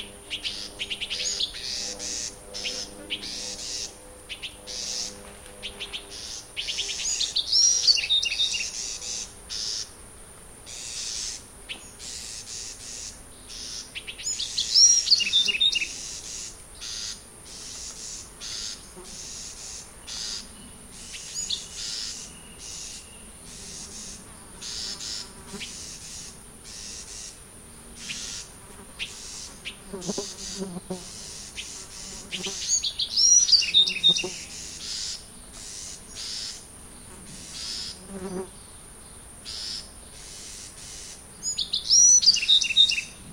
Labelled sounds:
Bewick's Wren (Thryomanes bewickii)